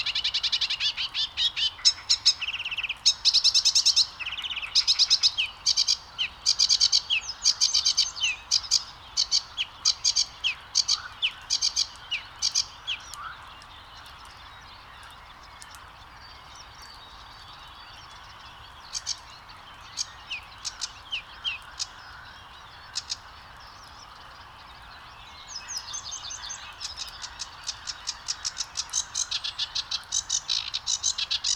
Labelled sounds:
Sedge Warbler (Acrocephalus schoenobaenus)
- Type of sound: song